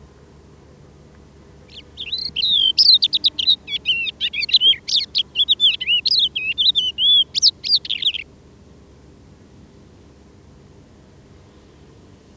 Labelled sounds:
Thekla's Lark (Galerida theklae)